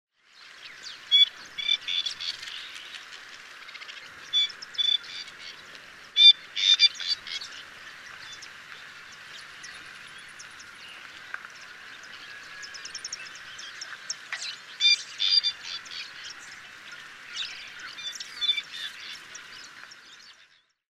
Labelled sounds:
Coqui Francolin (Campocolinus coqui)
- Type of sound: call
- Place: Eluanata dam, Monduli, Tanzania
- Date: 2019-10-29 17:30